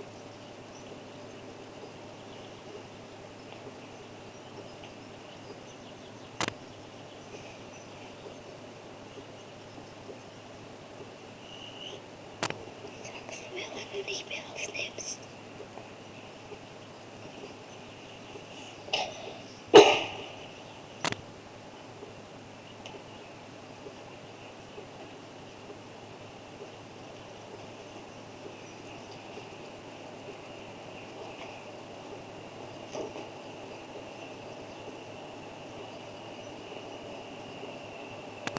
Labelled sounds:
Poecilimon martinae
- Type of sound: calling song